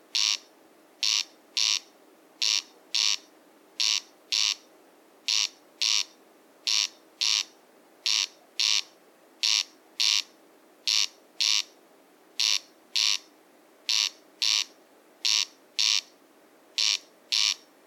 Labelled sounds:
Corn Crake (Crex crex)
- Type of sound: song